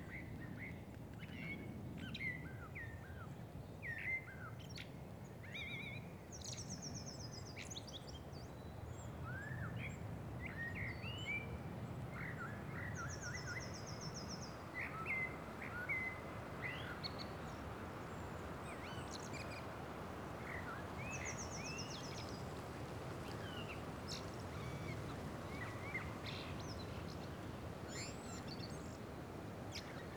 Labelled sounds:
Common Blackbird (Turdus merula)
- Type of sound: song